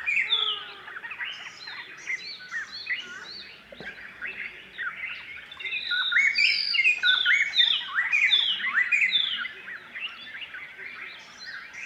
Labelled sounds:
White-browed Robin-Chat (Cossypha heuglini)
- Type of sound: song